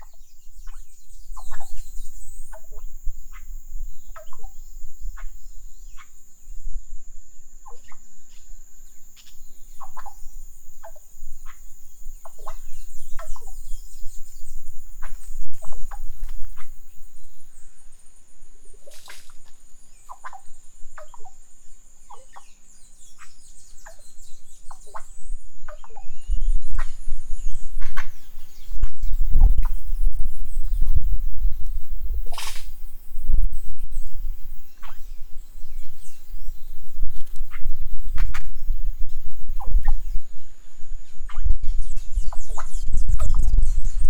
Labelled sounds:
Chestnut-headed Oropendola (Psarocolius wagleri)
- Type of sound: song
- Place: Rio Torti, Torti, Panama
- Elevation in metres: 100
- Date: 2019-02-07 15:36